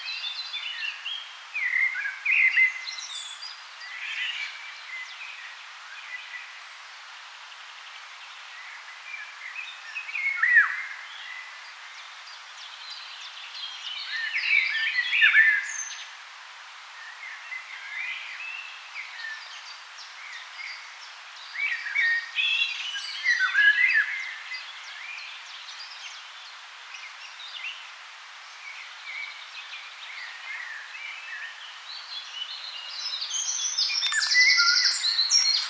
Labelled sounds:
Eurasian Golden Oriole (Oriolus oriolus)